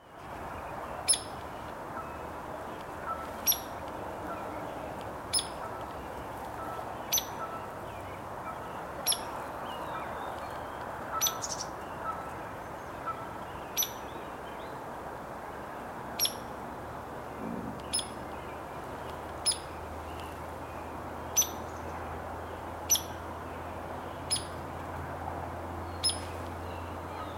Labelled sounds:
Hairy Woodpecker (Leuconotopicus villosus)
- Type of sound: call
- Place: Peterborough, Peterborough County, Ontario, Canada
- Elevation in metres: 220
- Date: 2015-04-29 06:30